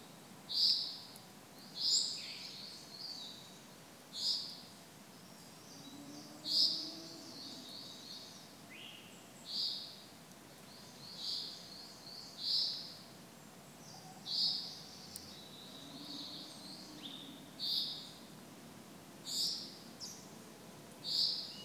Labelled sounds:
Common Chaffinch (Fringilla coelebs)
- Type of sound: call